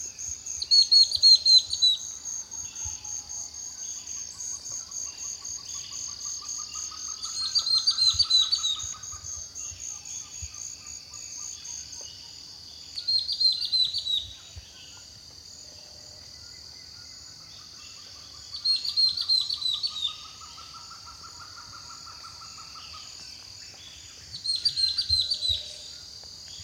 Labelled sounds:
Ferruginous-backed Antbird (Myrmoderus ferrugineus)
- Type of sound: song
- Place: Aéroport de Saül (near Cambrouze), Arrondissement de St.-Laurent-du-Maroni, French Guiana
- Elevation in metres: 240
- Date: 2022-11-19 08:00